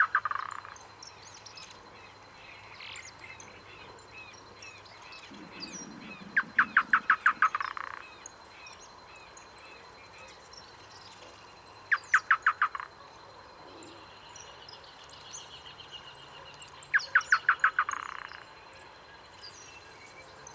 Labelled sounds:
Chotoy Spinetail (Schoeniophylax phryganophilus)
- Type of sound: song